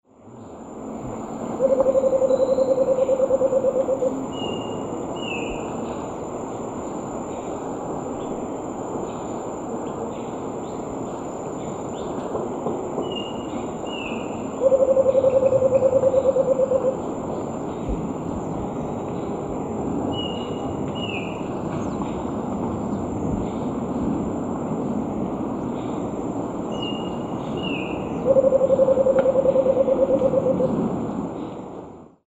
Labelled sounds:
Red-headed Barbet (Eubucco bourcierii)
- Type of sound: song
- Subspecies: aequatorialis
- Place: Los Ríos: 'Río Palenque Science Center', Ecuador
- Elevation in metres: 300
- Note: Moore et al. 2013: Bird Sounds of Ecuador DVD. Intervals shortened